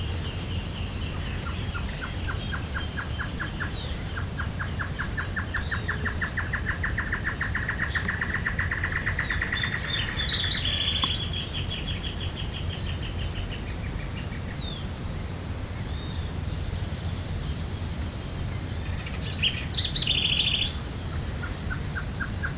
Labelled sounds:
Great Antshrike (Taraba major)
- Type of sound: song
- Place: Victoria, Entre Ríos, Argentina
- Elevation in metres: 10
- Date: 2019-12-02 19:30